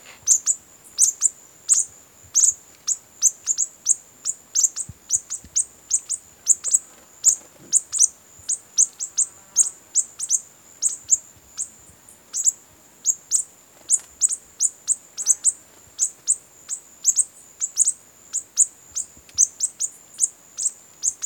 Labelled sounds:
Rufous-fronted Thornbird (Phacellodomus rufifrons)
- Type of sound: birds
- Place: Jaen, Jaén, Cajamarca 850 alarm call, alarm call of, Peru
- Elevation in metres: 4
- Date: 2013-08-01 17:30